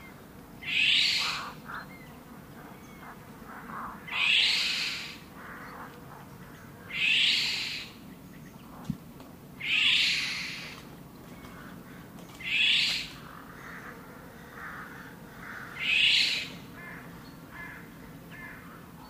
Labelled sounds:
Eurasian Golden Oriole (Oriolus oriolus)
- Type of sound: call